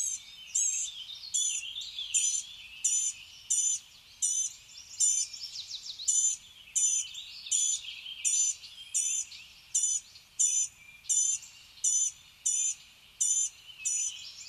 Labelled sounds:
Blue-grey Gnatcatcher (Polioptila caerulea)
- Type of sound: song